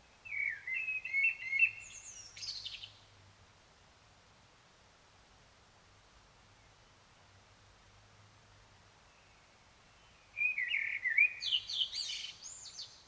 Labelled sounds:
Common Blackbird (Turdus merula)
- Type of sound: song